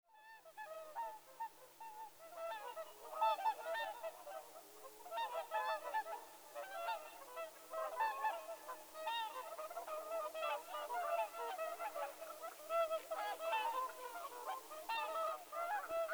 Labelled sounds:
Whooper Swan (Cygnus cygnus)
- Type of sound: song
- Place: Hornborgasjön, Västra Götaland, Sweden
- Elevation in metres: 120
- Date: 1989-03-21 00:00